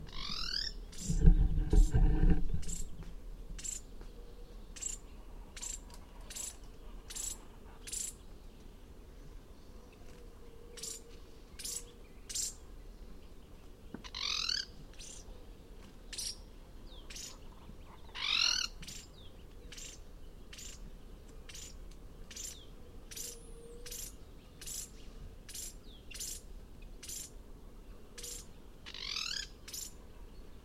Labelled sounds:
Happy Wren (Pheugopedius felix)
- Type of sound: call
- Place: El ocotal, Comala, Colima, Mexico
- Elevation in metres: 1400
- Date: 2016-08-22 08:30
- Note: wildtronics mono amplified dr05 monopod. weird call around the typical Happy wren calls